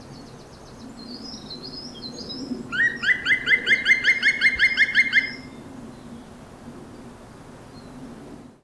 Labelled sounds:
Black Woodpecker (Dryocopus martius)
- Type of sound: song
- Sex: male
- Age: adult
- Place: Rhemes-notre-dame (near Coveyrand-vieu), Valle d'Aosta, Valle d'Aosta, Italy
- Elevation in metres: 1800
- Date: 2020-07-05 07:30